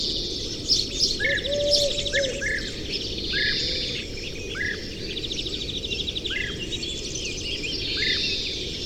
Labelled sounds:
European Bee-eater (Merops apiaster)
- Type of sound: flight call
- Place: Santa Coloma de Queralt, Catalunya, Spain
- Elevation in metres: 700
- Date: 2021-06-05 06:29